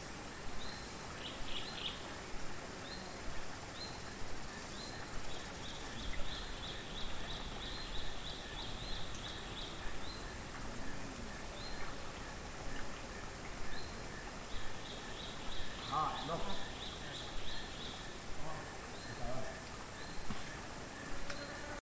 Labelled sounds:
Buff-throated Apalis (Apalis rufogularis)
- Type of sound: song